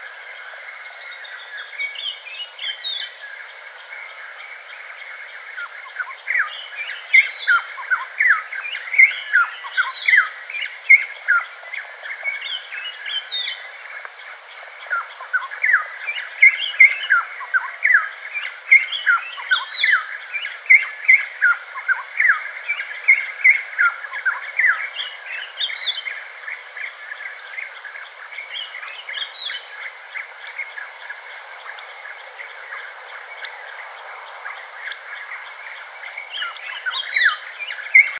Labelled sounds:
Rüppell's Robin-Chat (Cossypha semirufa)
- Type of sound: call